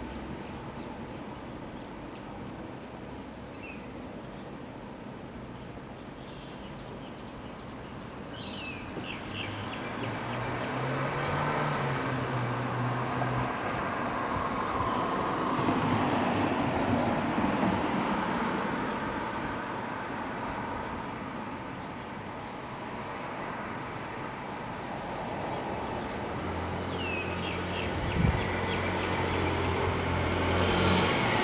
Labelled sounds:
Common Myna (Acridotheres tristis)